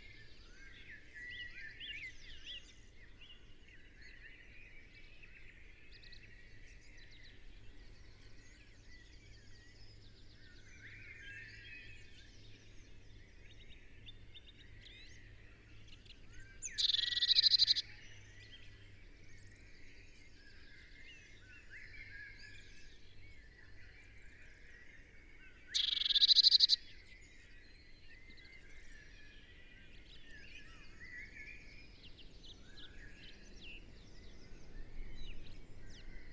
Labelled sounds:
Eurasian Blue Tit (Cyanistes caeruleus)
- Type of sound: call